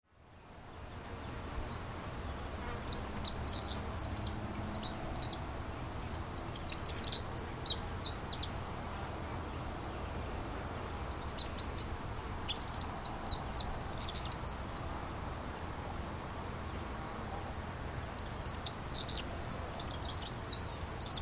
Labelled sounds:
Eurasian Wren (Troglodytes troglodytes)
- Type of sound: song
- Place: Lagoíña do Carreirón, Illa de Arousa, Pontevedra, Galicia, Spain
- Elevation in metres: 10
- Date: 2021-09-02 09:30
- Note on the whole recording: Messy song without clear structure